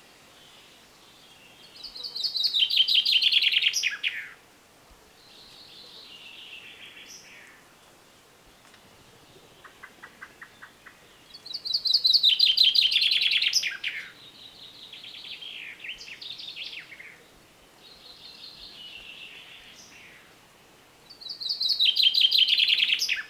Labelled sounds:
Common Chaffinch (Fringilla coelebs)
- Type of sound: song